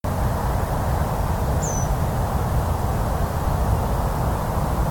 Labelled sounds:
Red-throated Pipit (Anthus cervinus)
- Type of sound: flight call
- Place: Jyväskylä sub-region (near Jyväskylä), Jyväskylä, Central Finland, Finland
- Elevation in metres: 20
- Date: 2021-08-30 6:55